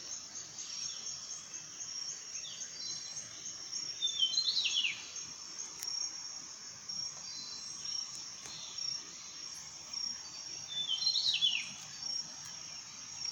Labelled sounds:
Rufous-breasted Wren (Pheugopedius rutilus)
- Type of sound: song